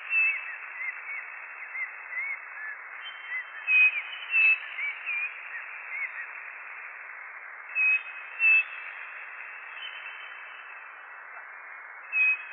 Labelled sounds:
Striped Cuckoo (Tapera naevia)
- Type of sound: song